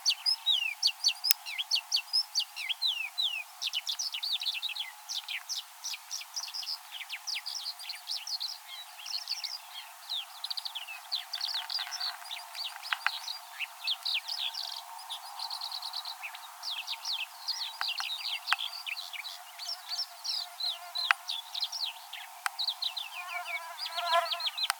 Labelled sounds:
White-winged Lark (Alauda leucoptera)
- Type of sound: song